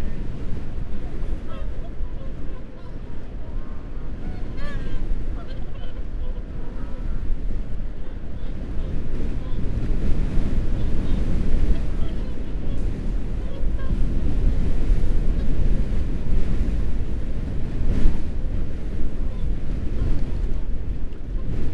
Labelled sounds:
Whooper Swan (Cygnus cygnus)